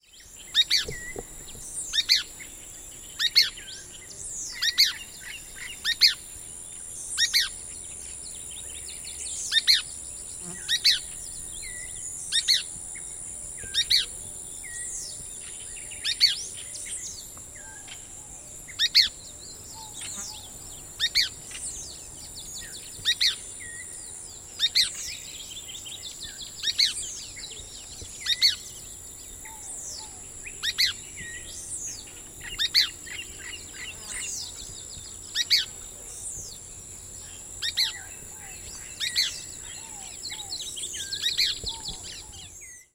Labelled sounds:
Pale-breasted Spinetail (Synallaxis albescens)
- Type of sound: call
- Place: Quepos, Puntarenas, Costa Rica
- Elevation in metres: 20
- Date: 2015-07-25 06:30
- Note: Single bird calling from bushy field by track